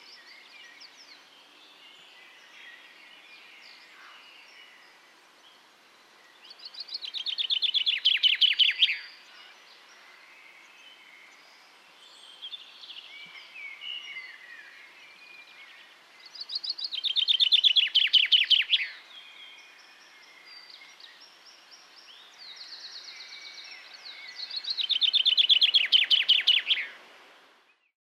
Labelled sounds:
Common Chaffinch (Fringilla coelebs)
- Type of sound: song